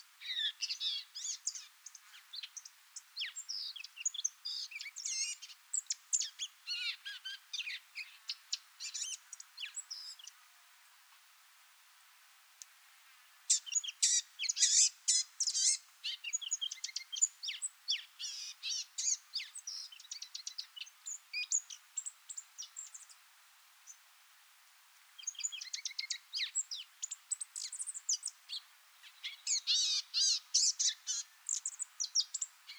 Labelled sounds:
Blue-grey Gnatcatcher (Polioptila caerulea)